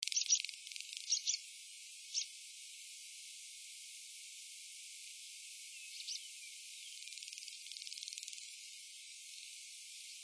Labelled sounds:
Sprague's Pipit (Anthus spragueii)
- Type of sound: flight call
- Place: Sevilleta NWR, Socorro County, New Mexico, United States
- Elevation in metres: 1600
- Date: 2014-10-15 09:30